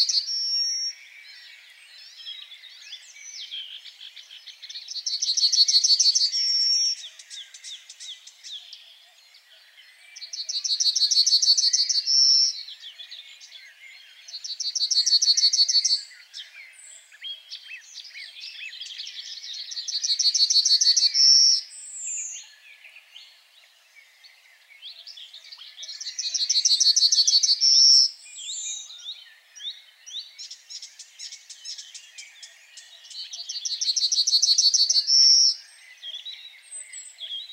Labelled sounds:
Yellowhammer (Emberiza citrinella)
- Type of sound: song